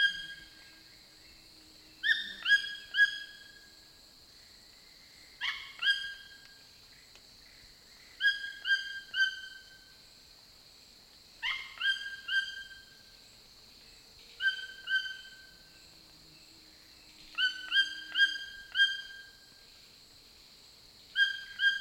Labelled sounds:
White-throated Toucan (Ramphastos tucanus)